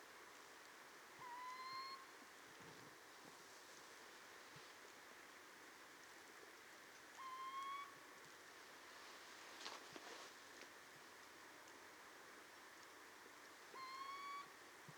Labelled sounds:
Little Owl (Athene noctua)
- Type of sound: call, song
- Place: Fontenay-Saint-Père, Yvelines, Île-de-France, France
- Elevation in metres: 90
- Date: 2020-03-14 20:30